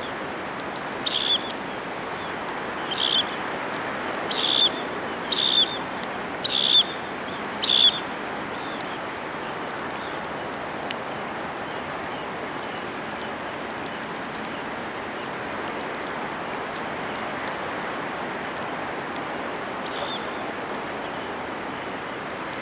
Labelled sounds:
Dunlin (Calidris alpina)